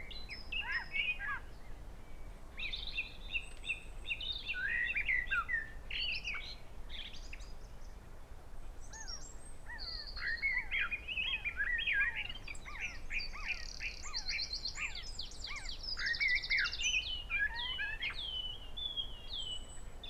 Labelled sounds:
Common Blackbird (Turdus merula)
- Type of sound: song